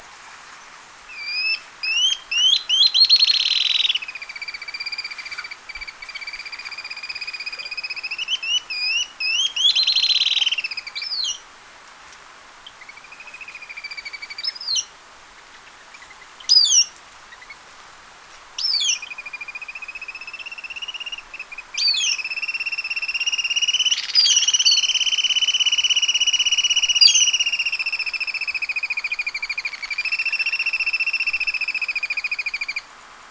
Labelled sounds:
Mouse-colored Thistletail (Asthenes griseomurina)
- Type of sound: call, song
- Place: Loja: Acanamá, Ecuador
- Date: 2010-12-31